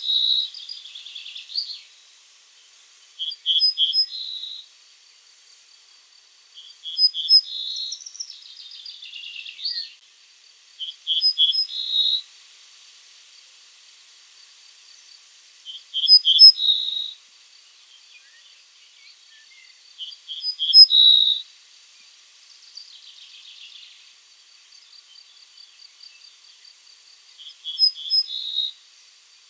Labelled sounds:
Ortolan Bunting (Emberiza hortulana)
- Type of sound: song